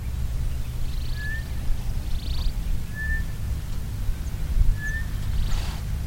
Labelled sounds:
Wailing Cisticola (Cisticola lais)
- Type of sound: call
- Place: Port Alfred, Eastern Cape, South Africa
- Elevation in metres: 70
- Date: 2014-08-05 09:30